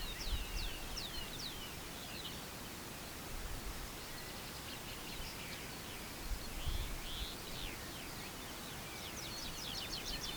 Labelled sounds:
Tree Pipit (Anthus trivialis)
- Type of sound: song